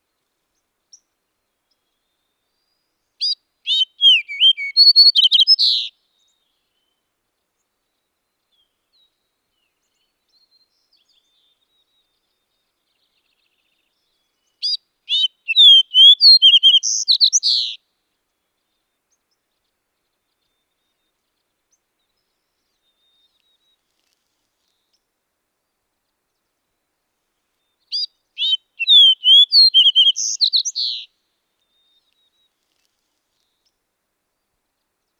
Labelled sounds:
Slate-colored Fox Sparrow (Passerella schistacea)